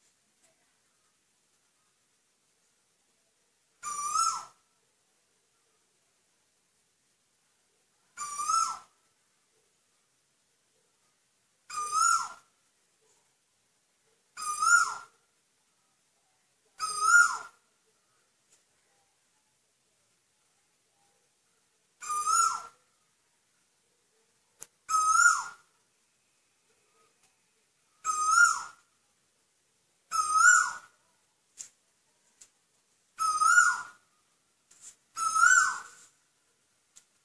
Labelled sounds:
Asian Koel (Eudynamys scolopaceus)
- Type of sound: call